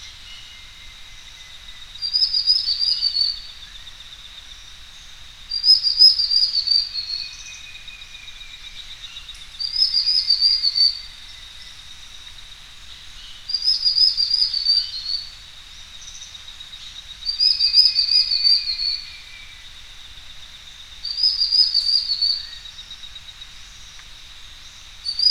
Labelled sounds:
White-bibbed Antbird (Myrmoderus loricatus)